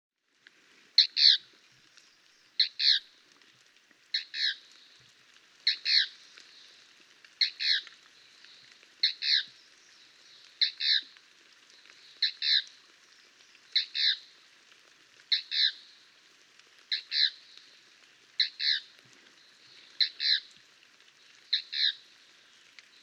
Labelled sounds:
White-browed Tapaculo (Scytalopus superciliaris)